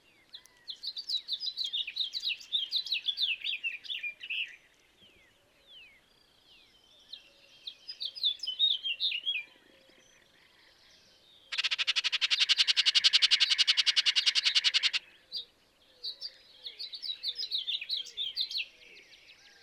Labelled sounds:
Bullock's Oriole (Icterus bullockii)